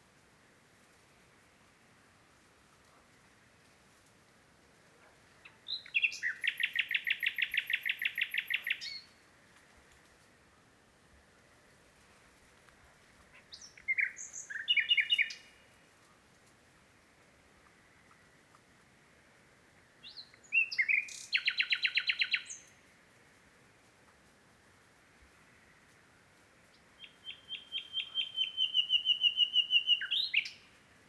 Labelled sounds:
Common Nightingale (Luscinia megarhynchos)
- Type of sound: song